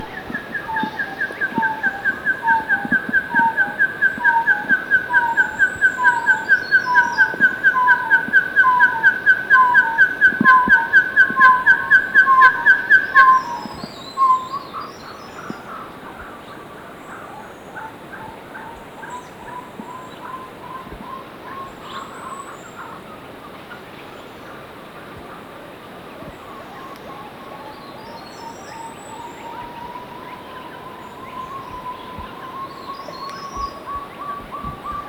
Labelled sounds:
Chestnut-bellied Partridge (Arborophila javanica)
- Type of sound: call, song
- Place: Gunung Gede National Park, Java, Indonesia
- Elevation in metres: 2350
- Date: 1996-04-10